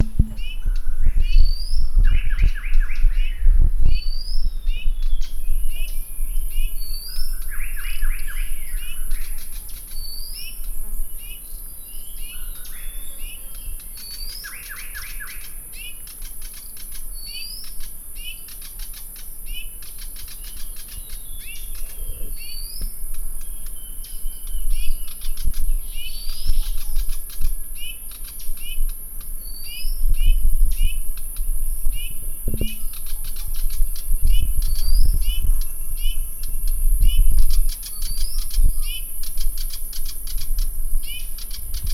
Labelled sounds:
Rubeho Akalat (Sheppardia aurantiithorax)
- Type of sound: call
- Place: Ukaguru Mts., Tanzania
- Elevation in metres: 950
- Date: 2015-11-19 10:00